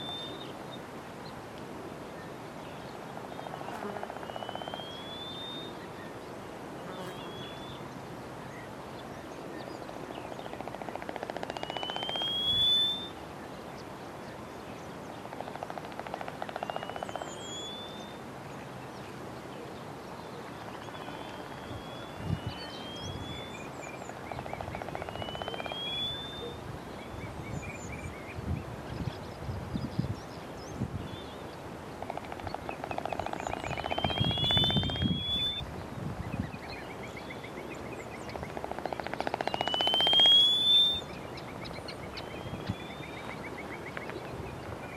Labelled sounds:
Eastern Clapper Lark (Mirafra fasciolata)
- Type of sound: flight call